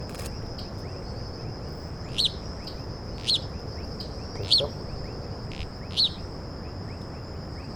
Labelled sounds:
Ladder-tailed Nightjar (Hydropsalis climacocerca)
- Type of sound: song
- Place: Falls of the Madiera, Pando/Beni, BO, Bolivia
- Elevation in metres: 150
- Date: 2005-10-26 18:55
- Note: track T255. Habitat: Island. Weather: Clear dusk. Perch height: 3 to 10m. Distance to observer: 10 to 20m. Id-ed by: Sight. Sex of main vocalizer: Male. Number vocalizing: 1